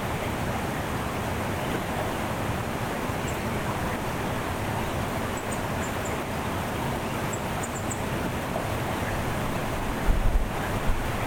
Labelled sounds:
Spangle-cheeked Tanager (Tangara dowii)
- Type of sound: call